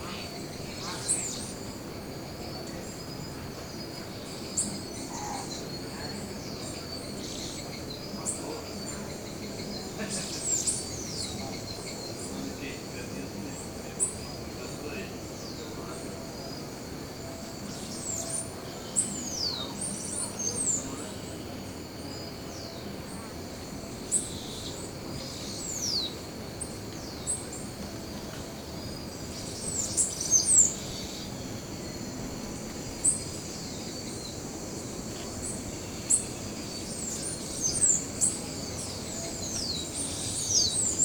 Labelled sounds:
Bananaquit (Coereba flaveola)
- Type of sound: song